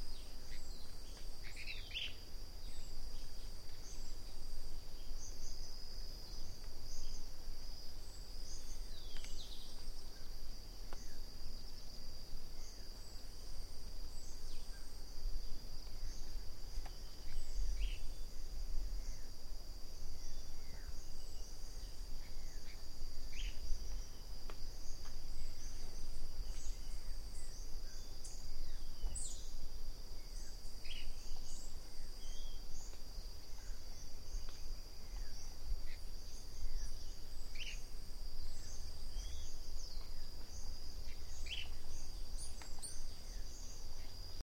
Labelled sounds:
Sooty-headed Tyrannulet (Phyllomyias griseiceps)
- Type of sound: song
- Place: Wildsumaco, 5km NW Guagua Sumaco, Napo, Ecuador
- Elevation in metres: 1300
- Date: 2009-04-19 10:00